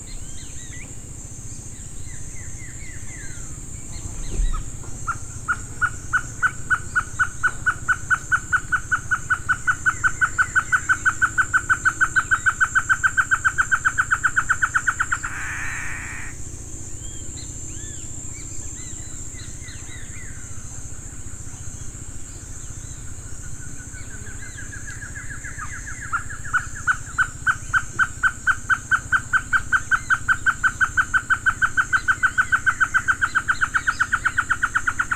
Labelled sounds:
Great Antshrike (Taraba major)
- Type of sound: song
- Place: Riberalta, Beni, BO, Bolivia
- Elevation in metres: 150
- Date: 2005-11-10 16:53
- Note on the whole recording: track T369. Habitat: Highly degraded riverine vegetation. Weather: Clear, humid. Perch height: 3m. Distance to observer: 10m. Id-ed by: Voice; not seen. Sex of main vocalizer: M. Number vocalizing: 1